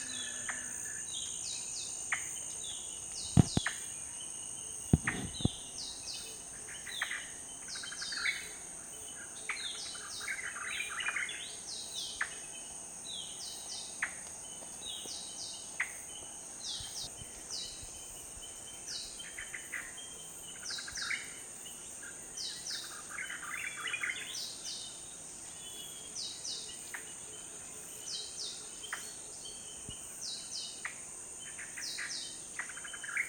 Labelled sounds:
Western Nicator (Nicator chloris)
- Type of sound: masl approx call
- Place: Atewa Forest, Ghana
- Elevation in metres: 500
- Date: 2021-10-29 07:00